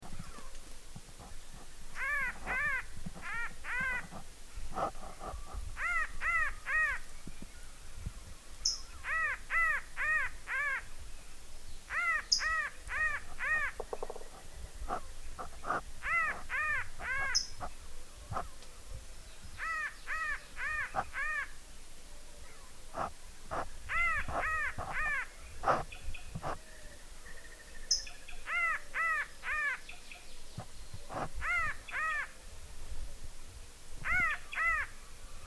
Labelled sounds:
Planalto Slaty Antshrike (Thamnophilus pelzelni)
- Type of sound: call
- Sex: female
- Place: Selvíria, Mato Grosso do Sul, Brazil
- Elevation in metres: 360
- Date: 2012-07-03 06:30
- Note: FNJV 29401 - Casa da Floresta